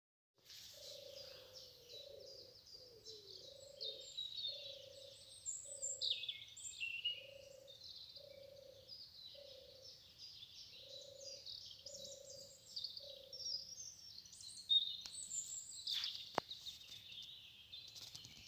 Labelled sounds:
European Turtle Dove (Streptopelia turtur)
- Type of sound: song
- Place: VIELSALM Route de Saint-Vith (near Vielsalm), Luxembourg, Région Wallonne, Belgium
- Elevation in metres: 360
- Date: 2021-06-13 09:30